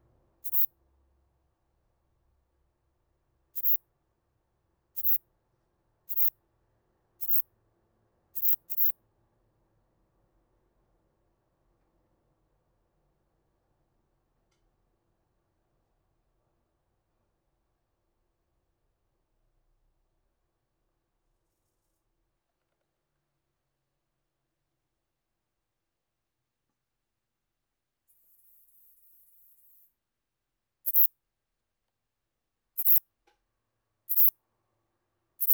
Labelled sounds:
Carlotta's Saddle Bush-cricket (Ephippiger carlottae)
- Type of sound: calling song
- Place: Modena, Appennino Tosco-Emiliano, Piandelagotti, loc5, Italy
- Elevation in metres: 1270
- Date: 2001-10-03 08:30